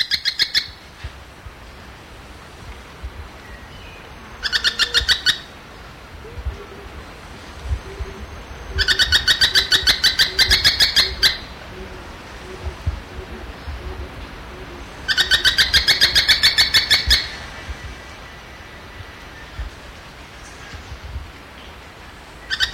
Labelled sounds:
Buff-throated Tody-Tyrant (Hemitriccus rufigularis)
- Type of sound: call
- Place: Serranías Beu & Chepete, Pilón Lajas Biosphere R., La Paz, Bolivia
- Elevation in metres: 750
- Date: 1998-09-24 12:16
- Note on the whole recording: After playback. At 900 m